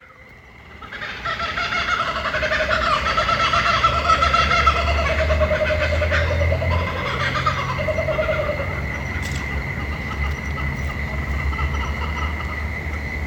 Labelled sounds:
Laughing Kookaburra (Dacelo novaeguineae)
- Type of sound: call
- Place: Oxley Creek Common (near Rocklea), Brisbane City, Queensland, Australia
- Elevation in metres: 10
- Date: 2022-04-20 17:30